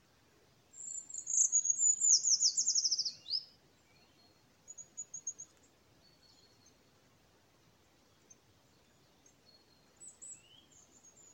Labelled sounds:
Eurasian Treecreeper (Certhia familiaris)
- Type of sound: song
- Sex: male
- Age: adult
- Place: Kopačevo, Općina Bilje, Osijek-Baranja County, Croatia
- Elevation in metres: 80
- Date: 2022-02-08 11:30
- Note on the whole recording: same bird as: XC701015; male singing low on the trunk (cca 1-2m) while foraging; two other singing males in a circle of around 100 m; when encountered sang for about 25 minutes with pauses of 1-2 minutes or shorter; habitat: riparian swamp forest consisting mainly of tall and dense willow trees and poplars; in this recording (shortly after a first song sequence) foraging calls are heard (0:04) as well as a rival male singing nearby (cca 50 m away, 0:10)